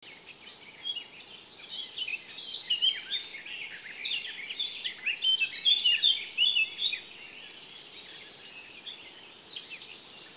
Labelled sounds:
Eurasian Blackcap (Sylvia atricapilla)
- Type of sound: song
- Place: Piney, Aube, Champagne-Ardenne, France
- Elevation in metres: 160
- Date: 1991-07-07 16:30